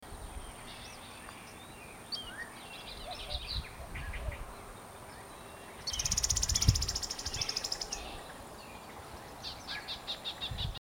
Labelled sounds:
Brown-headed Cowbird (Molothrus ater)
- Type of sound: alarm call
- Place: Rio Rico, Santa Cruz County, Arizona, United States
- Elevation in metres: 1000
- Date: 2017-06-28 11:00
- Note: Bird vocalized just as it was taking flight out of a small sapling tree along the riparian stretch of river. Female adult